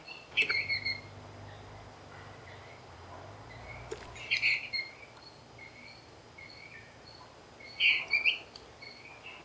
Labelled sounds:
Dwarf Tyrant-Manakin (Tyranneutes stolzmanni)
- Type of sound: song
- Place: Sinop, Mato Grosso, Rio azul, Brazil
- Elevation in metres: 320
- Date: 2022-09-22 17:42